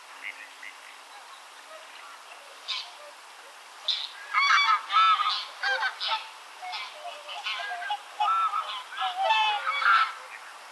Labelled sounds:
Whooper Swan (Cygnus cygnus)